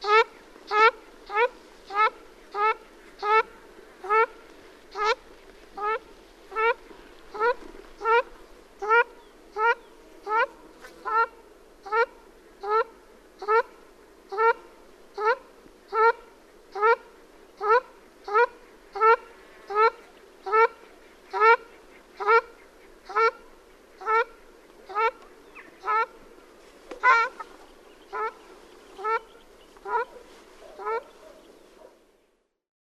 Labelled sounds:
Ruddy Shelduck (Tadorna ferruginea)
- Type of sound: call